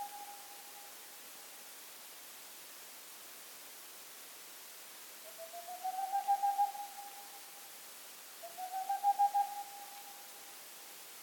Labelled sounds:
Boreal Owl (Aegolius funereus)
- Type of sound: song